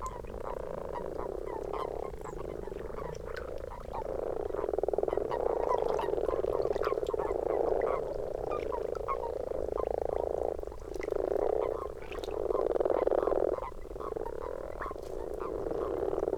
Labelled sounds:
Common Frog (Rana temporaria)
- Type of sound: advertisement call